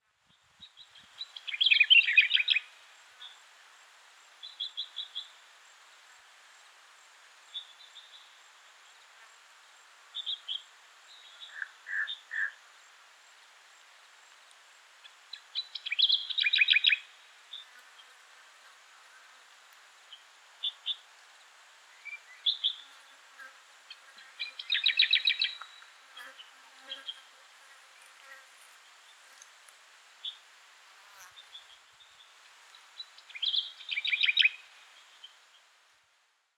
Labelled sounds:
Striated Grassbird (Megalurus palustris)
- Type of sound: song
- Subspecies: toklao
- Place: Phou Sam Soum (lower pine forest), Xiangkhouang, Laos
- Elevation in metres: 1700
- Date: 2023-04-22 17:00
- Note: Singing from top of a tree on edge of grassland and small wetland